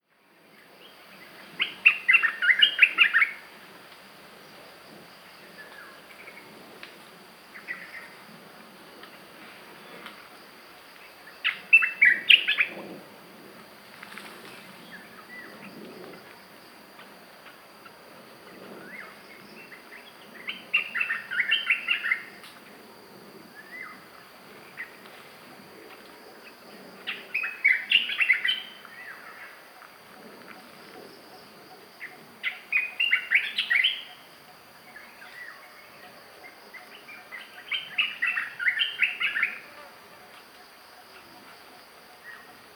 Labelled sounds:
Olive-winged Bulbul (Pycnonotus plumosus)
- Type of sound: song
- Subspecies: plumosus
- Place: Kuala Selangor, Selangor., Malaysia
- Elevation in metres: 10
- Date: 2017-01-15 08:00